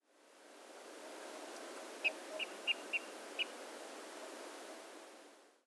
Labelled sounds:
Water Rail (Rallus aquaticus)
- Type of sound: flight call, nocturnal flight call
- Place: Tychy Hetmańska (near Tychy), Tychy, śląskie, Poland
- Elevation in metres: 260
- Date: 2020-04-10 01:24